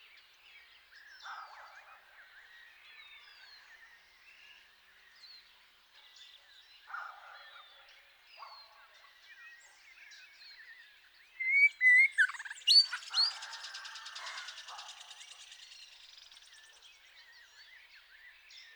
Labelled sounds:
Blue Mockingbird (Melanotis caerulescens)
- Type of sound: song